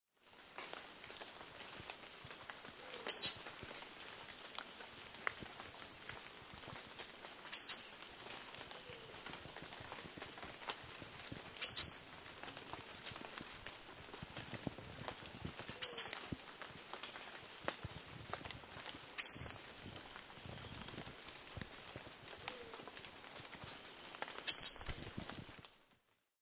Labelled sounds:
Plain-brown Woodcreeper (Dendrocincla fuliginosa)
- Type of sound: call
- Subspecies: ridgwayi
- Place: Ayampe, Manabi, Ecuador
- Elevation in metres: 25
- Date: 2006-09-21 12:00
- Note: Given by one of two quarreling individuals attending an army ant swarm